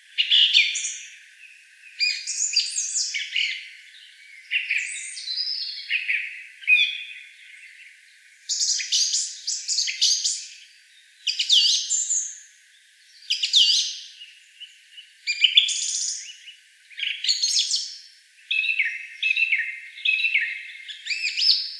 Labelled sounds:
Song Thrush (Turdus philomelos)
- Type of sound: song